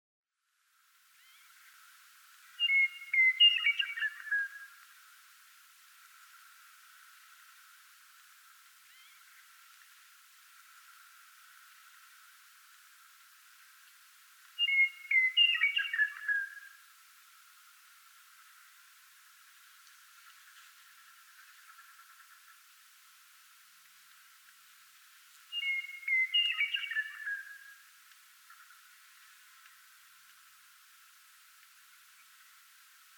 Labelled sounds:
Western Meadowlark (Sturnella neglecta)
- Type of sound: song
- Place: Cornville, Arizona, United States
- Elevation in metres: 1000
- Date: 2000-11-04
- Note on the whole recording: A series of distant songs